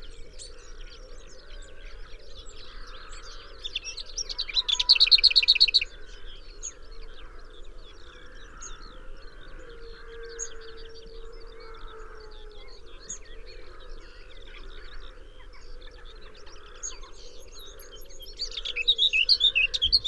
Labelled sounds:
Lesser Whitethroat (Curruca curruca)
- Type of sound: song